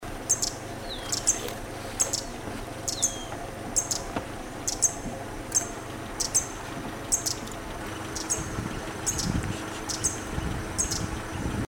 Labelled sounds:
Lesser Violetear (Colibri cyanotus)
- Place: Planada de las Diglossas, Colombia
- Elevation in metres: 2000
- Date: 2021-01-18 13:00